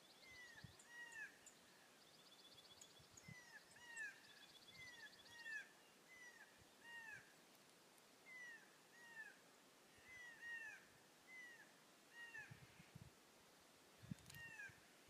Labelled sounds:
Clark's Nutcracker (Nucifraga columbiana)
- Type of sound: call